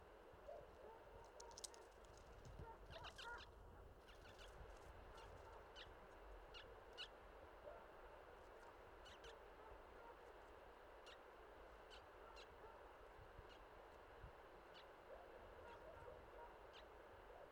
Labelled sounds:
Asian Rosy Finch (Leucosticte arctoa)
- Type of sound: call, flight call
- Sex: female, male
- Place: Otradnoe, Mikhaylovsky District, Primorsky Krai, Russian Federation
- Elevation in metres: 170
- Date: 2021-10-23 18:17
- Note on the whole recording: male and female feeding on the ground, male is heading off, sitting in bush while female continues to feed, after male finally flys away female is following, almost all calls are uttered by the male besides the "tshilp" calls in the end that are comming from the female